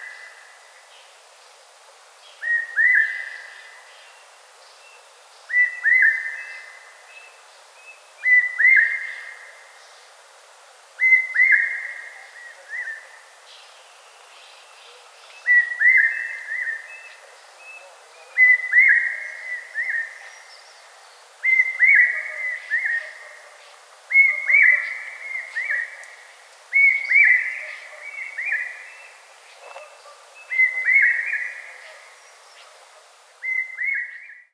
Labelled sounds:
Large Hawk-Cuckoo (Hierococcyx sparverioides)
- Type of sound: song